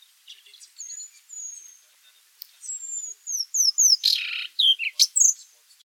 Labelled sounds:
Sabota Lark (Calendulauda sabota)
- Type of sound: imitation, song
- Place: Kruger Park, Ehlanzeni, Mpumalanga, South Africa
- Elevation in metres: 280
- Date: 2022-05-18 09:00
- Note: A small section of a song sequence including mimicry, open parkland savannah, singing atop small bush, recording edited